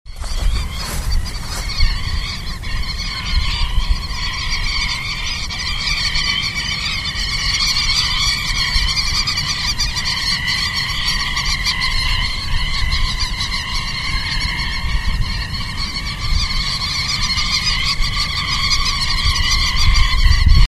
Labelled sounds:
Black-winged Lapwing (Vanellus melanopterus)
- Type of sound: flight call
- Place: Baboons Rest, Wilderness, Southern Cape, South Africa
- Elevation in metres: 350
- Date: 2011-05-06
- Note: flock of 20 birds after being disturbed